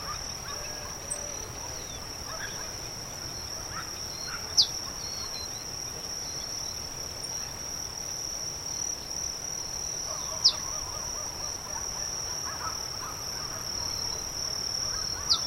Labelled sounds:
Rufous-collared Sparrow (Zonotrichia capensis)
- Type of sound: call
- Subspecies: markli
- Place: Puerto Eten, Lambayeque, Peru
- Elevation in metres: 0
- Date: 2014-05-14 09:30
- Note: Several seen here in the reeds